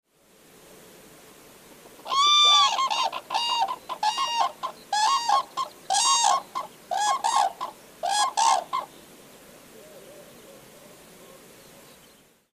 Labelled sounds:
Common Crane (Grus grus)
- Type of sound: song
- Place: Gumbachi Village, Grodna District, Hrodna Province, Belarus
- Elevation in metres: 110
- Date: 2015-03-07